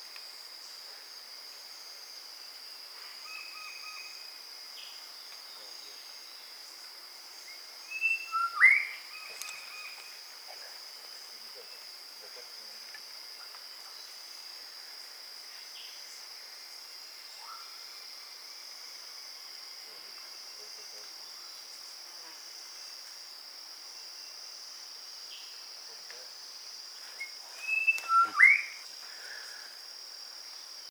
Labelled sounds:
Rusty Whistler (Pachycephala hyperythra)
- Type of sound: song